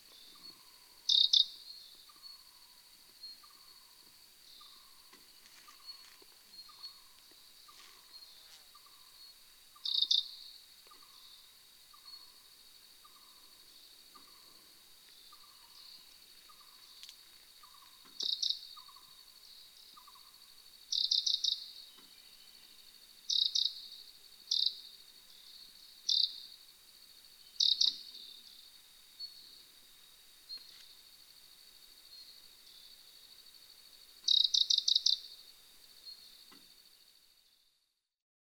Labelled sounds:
Little Pied Flycatcher (Ficedula westermanni)